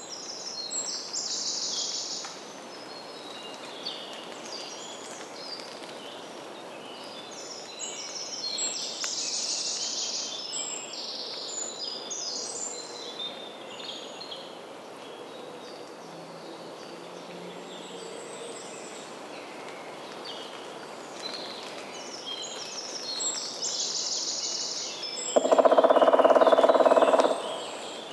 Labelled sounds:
Black Woodpecker (Dryocopus martius)
- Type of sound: drumming